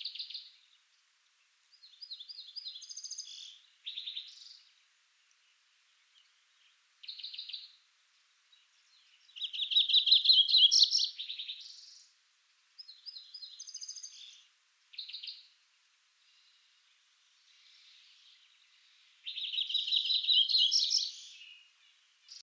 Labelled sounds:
Audubon's Warbler (Setophaga auduboni)
- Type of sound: song